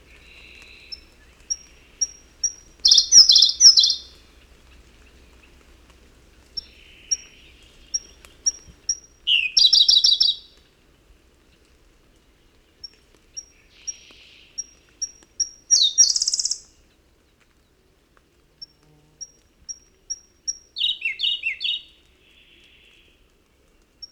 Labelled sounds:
Siberian Blue Robin (Larvivora cyane)
- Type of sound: song